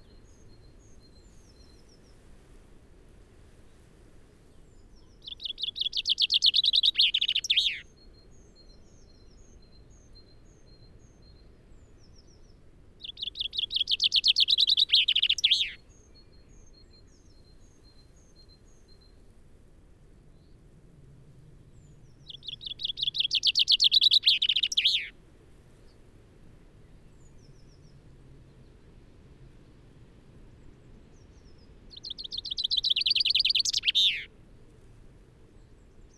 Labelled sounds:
Common Chaffinch (Fringilla coelebs)